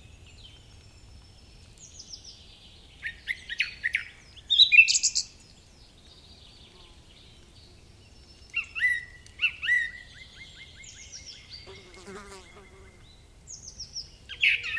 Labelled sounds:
Song Thrush (Turdus philomelos)
- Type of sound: song